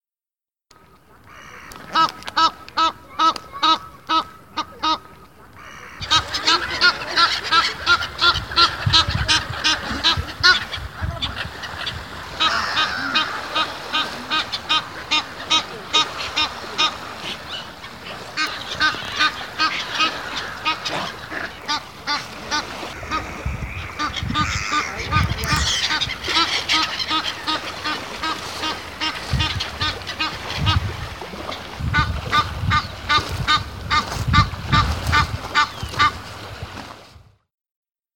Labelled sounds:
Egyptian Goose (Alopochen aegyptiaca)
- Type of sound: call
- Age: adult
- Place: Iseo, Provincia di Brescia, Lombardia, Italy
- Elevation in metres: 190
- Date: 2021-02-15 16:00